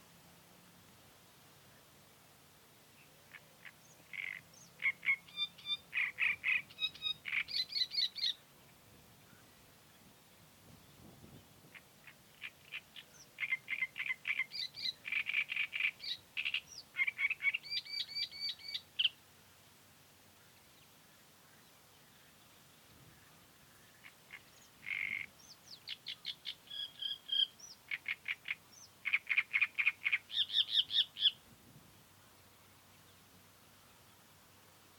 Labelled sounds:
Great Reed Warbler (Acrocephalus arundinaceus)
- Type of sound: song
- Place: Dirksland, Goeree-Overflakkee, Zuid-Holland, Netherlands
- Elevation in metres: 0
- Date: 2020-05-10 09:08